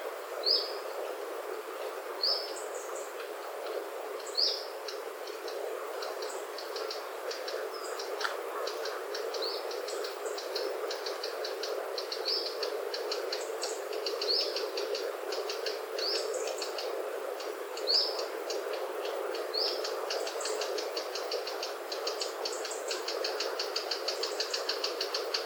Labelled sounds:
Common Chiffchaff (Phylloscopus collybita)
- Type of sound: call